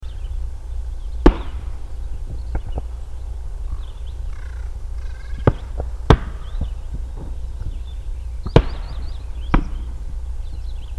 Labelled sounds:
American Crow (Corvus brachyrhynchos)
- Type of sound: call
- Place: Wood Buffalo (near Fort McMurray), Division No. 16, Alberta, Canada
- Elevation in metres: 260
- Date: 2013-06-20 05:00